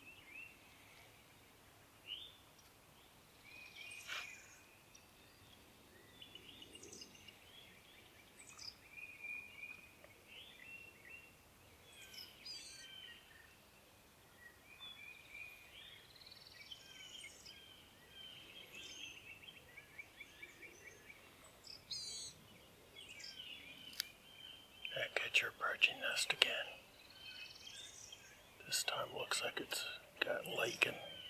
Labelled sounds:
Blue-grey Gnatcatcher (Polioptila caerulea)
- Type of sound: call